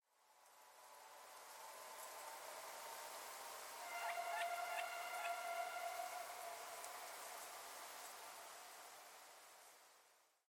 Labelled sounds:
Long-eared Owl (Asio otus)
- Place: Gmina Goczałkowice-Zdrój (near Chybie), Cieszyn County, Silesian Voivodeship, Poland
- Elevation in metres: 260
- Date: 2021-11-21 16:30
- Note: Rallidae?